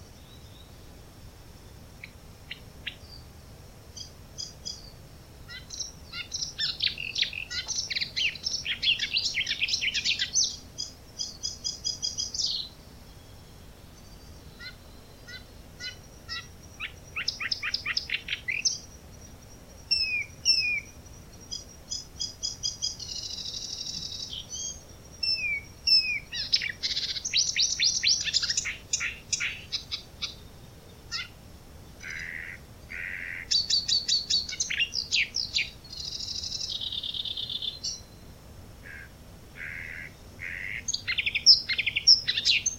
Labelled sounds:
Marsh Warbler (Acrocephalus palustris)
- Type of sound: song